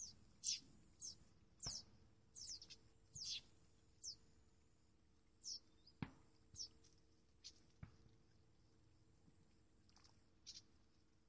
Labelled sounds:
Black-headed Weaver (Ploceus melanocephalus)